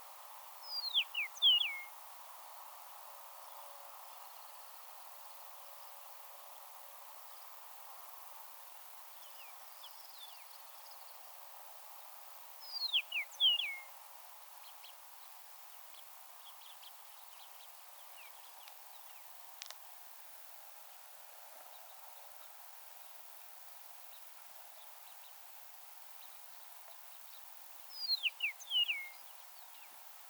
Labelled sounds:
Eastern Meadowlark (Sturnella magna)
- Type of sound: song
- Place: Privanzas Los Mochis Ahome, Sinaloa, Mexico
- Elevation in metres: 10
- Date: 2019-08-05 08:30
- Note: grabado con celular moto g5 y RecforgeII